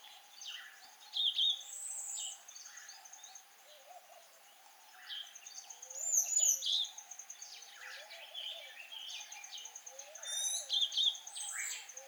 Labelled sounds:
Northern Black Flycatcher (Melaenornis edolioides)
- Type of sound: song
- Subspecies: edolioides
- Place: Wassadou, Tambacounda, Senegal
- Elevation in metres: 10
- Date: 2018-06-17 07:30